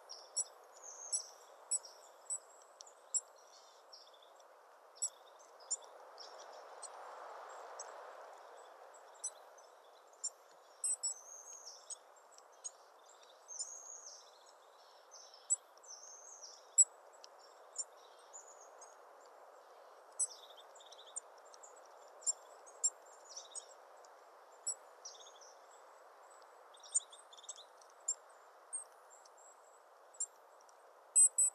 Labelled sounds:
Willow Tit (Poecile montanus)
- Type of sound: call